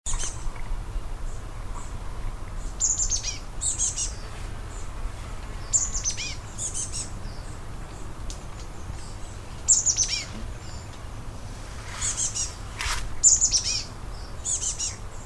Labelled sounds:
Chestnut-backed Chickadee (Poecile rufescens)
- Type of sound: call
- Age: adult, nestling
- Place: Rocky Point Bird Observatory, Metchosin, Vancouver Island, BC, Canada
- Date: 2012-07-26 08:50
- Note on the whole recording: juveniles and adults Recorded on a Marantz PMD661 recorder using a Sennheiser ME66 microphone